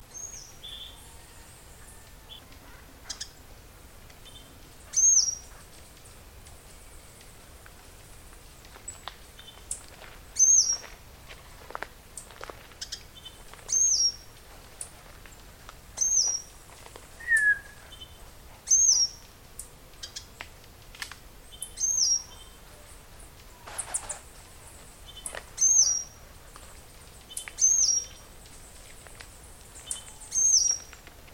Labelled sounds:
Antillean Siskin (Spinus dominicensis)
- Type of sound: call
- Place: Zapoten, Dominican Republic
- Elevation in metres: 2000
- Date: 2013-11-02 08:51
- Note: We saw the bird at a distance of about five meters. Adult male. Photographed. It was in a broadleaf forest close to the lower elevation where Caribbean Pines start to appear. The bird was low in the canopy. Conditions: overcast, temperature around 20 C. Equipment: Olympus LS-10 equipped with a Sennheiser MKE-400 short shotgun microphone. Modifications to the file: cropped at both ends and amplified by a factor of two